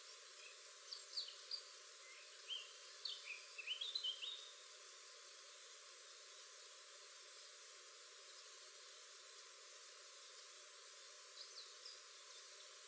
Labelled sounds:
Eurasian Blackcap (Sylvia atricapilla)
- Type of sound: song